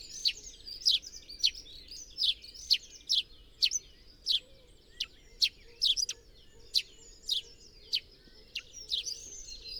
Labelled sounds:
Eurasian Tree Sparrow (Passer montanus)
- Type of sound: call
- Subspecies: montanus
- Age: adult
- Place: Ryedale District, (near Helperthorpe), North Yorkshire, England, United Kingdom
- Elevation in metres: 80
- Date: 2020-05-02 05:09